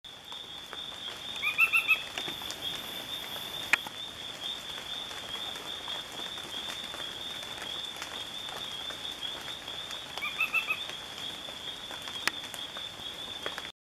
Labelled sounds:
Narino Tapaculo (Scytalopus vicinior)
- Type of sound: call
- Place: Vereda La Linea, Apia, Risaralda, Colombia
- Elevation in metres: 2100
- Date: 2013-07-26 10:00